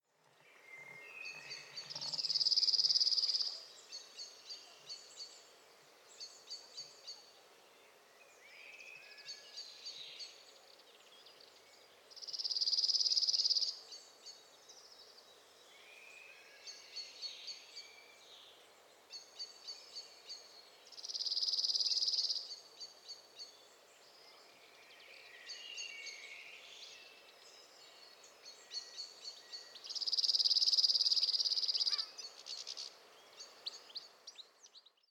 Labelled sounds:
Cirl Bunting (Emberiza cirlus)
- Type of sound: song
- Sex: male
- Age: adult
- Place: Baix Camp (near Riudecols), Tarragona, Catalunya, Spain
- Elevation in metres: 320
- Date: 2020-05-05 20:30